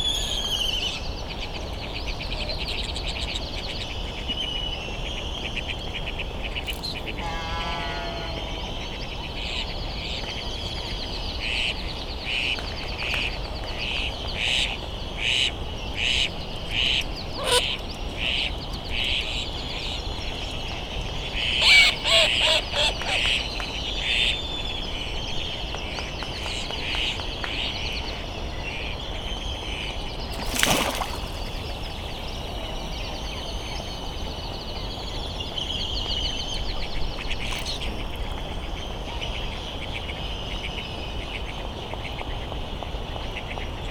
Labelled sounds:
Laysan Duck (Anas laysanensis)
- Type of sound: call